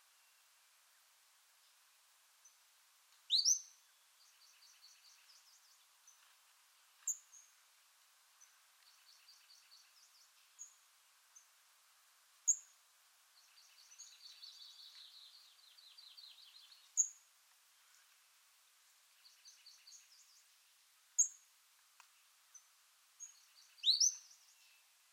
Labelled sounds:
Cordilleran Flycatcher (Empidonax occidentalis)
- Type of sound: call